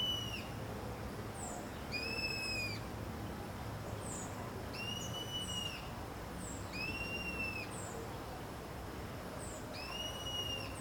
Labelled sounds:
Rusty-margined Flycatcher (Myiozetetes cayanensis)
- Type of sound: song